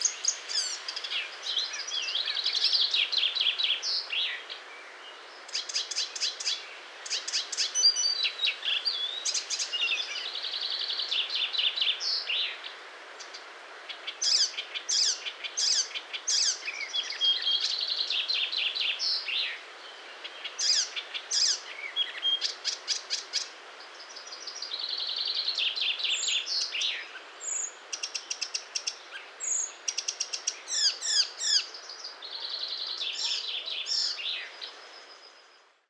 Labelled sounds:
Icterine Warbler (Hippolais icterina)
- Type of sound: song